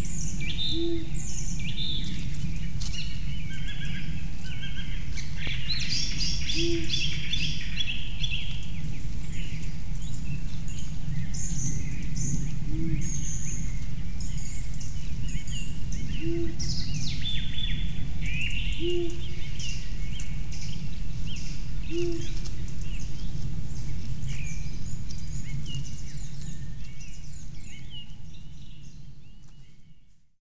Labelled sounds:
Long-eared Owl (Asio otus)
- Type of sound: song